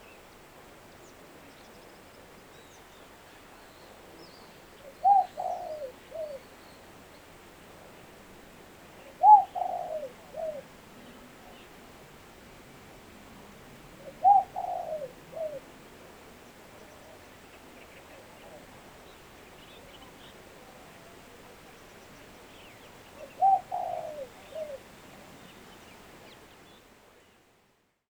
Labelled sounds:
Spotted Dove (Spilopelia chinensis)
- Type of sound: song